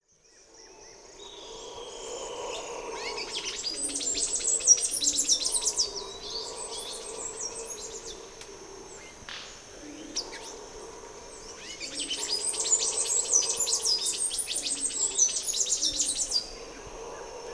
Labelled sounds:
Palm Tanager (Thraupis palmarum)
- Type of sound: song
- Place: Finca La Fortuna, Vereda Caribabare, Tame, Arauca, Colombia
- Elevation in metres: 295
- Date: 2015-03-31 06:57
- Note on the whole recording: Two birds perched in palm (Mauritia) leaves. ID accurancy: 100%. Habitat: Second growth forest border. Distance to mic: 10 m. Tascam DR-100MKII, Sennheiser ME66. Reference: 150331_2234